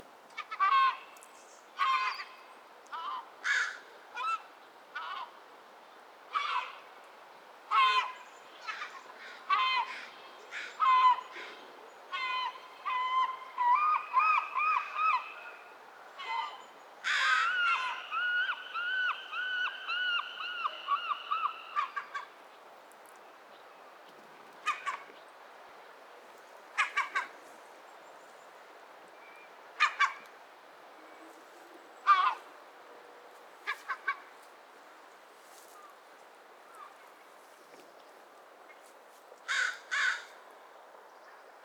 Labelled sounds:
Glaucous-winged Gull (Larus glaucescens)
- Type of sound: call, flight call
- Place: Lincoln Park (near Seattle), King County, Washington, United States
- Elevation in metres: 40
- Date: 2019-01-27 08:00
- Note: Recorded birds part of a larger flock of about 30 feeding on the outfield grass of a baseball field